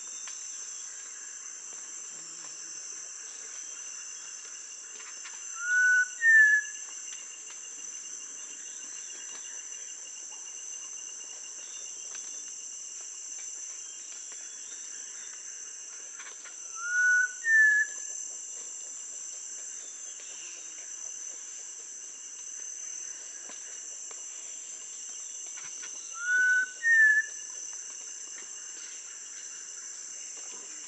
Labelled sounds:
White-tailed Alethe (Alethe diademata)
- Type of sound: song